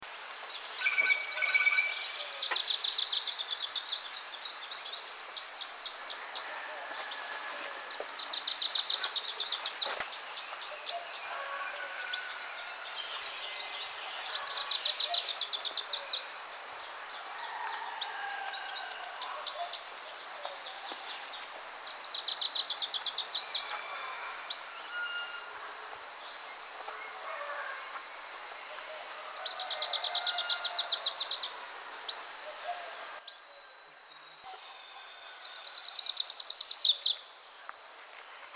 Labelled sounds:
Grace's Warbler (Setophaga graciae)
- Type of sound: song
- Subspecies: remota
- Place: Near La Concordia, Chiapas (area 2), Mexico
- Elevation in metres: 750
- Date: 2015-03-17 06:30